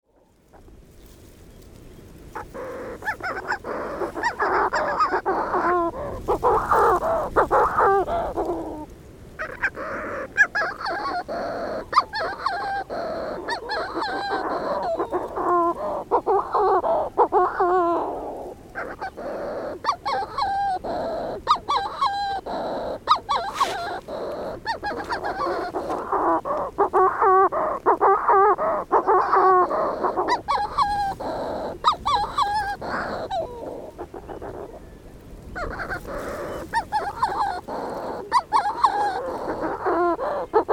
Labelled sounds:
Manx Shearwater (Puffinus puffinus)
- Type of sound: Nest burrow calls
- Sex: female, male
- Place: Skokholm Island, Pembrokeshire, Wales, United Kingdom
- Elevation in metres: 30
- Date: 2016-05-20 14:30
- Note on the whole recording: Male and female together, recorded at the entrance to the nest burrow in the ground. Parabola with a pair of DPA 4060 and Zoom H6